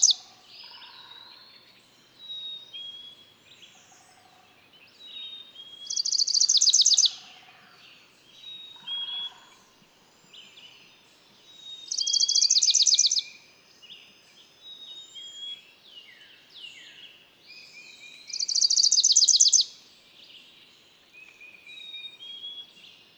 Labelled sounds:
Cerulean Warbler (Setophaga cerulea)